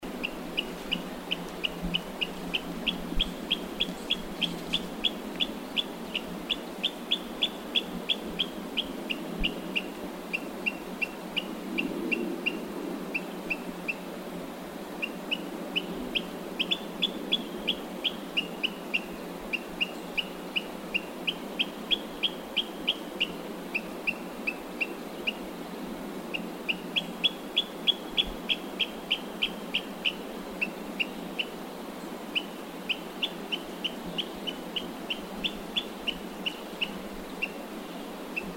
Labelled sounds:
Eared Pygmy Tyrant (Myiornis auricularis)
- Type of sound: call
- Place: Parque Anhanguera, São Paulo - SP, Brazil
- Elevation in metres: 800
- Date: 2010-11-21 09:00